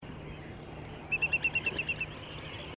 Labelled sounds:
Hudsonian Whimbrel (Numenius hudsonicus)
- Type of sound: call
- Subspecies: hudsonicus
- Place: Pelee (near Leamington), Essex County, Ontario, Canada
- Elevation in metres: 180
- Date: 2019-05-17 19:00